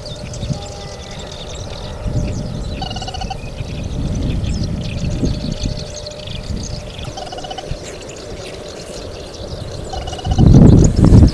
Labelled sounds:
Band-bellied Crake (Zapornia paykullii)
- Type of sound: song